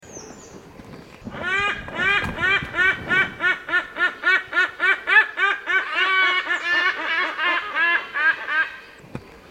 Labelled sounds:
Black-and-white-casqued Hornbill (Bycanistes subcylindricus)
- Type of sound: call
- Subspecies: subquadratus
- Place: Tinderet Forest, Kenya
- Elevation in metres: 2200
- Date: 2016-10-26 08:00